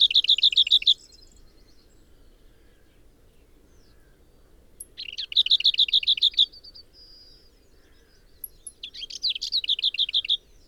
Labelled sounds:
Lesser Whitethroat (Curruca curruca)
- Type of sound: song